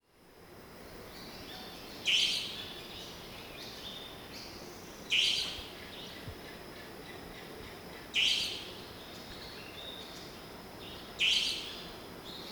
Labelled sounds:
Savanna Nightjar (Caprimulgus affinis)
- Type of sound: song
- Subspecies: stictomus
- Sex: male
- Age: adult
- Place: Junshi Park (near Jiji), Nantou County, Taiwan Province, Taiwan
- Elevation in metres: 240
- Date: 2022-04-12 04:23